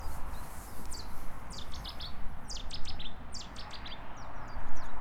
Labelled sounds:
Cetti's Warbler (Cettia cetti)
- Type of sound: song
- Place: Bredene Renbaan (near Bredene), West-Vlaanderen, Vlaams Gewest, Belgium
- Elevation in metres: 10
- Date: 2024-03-27 12:00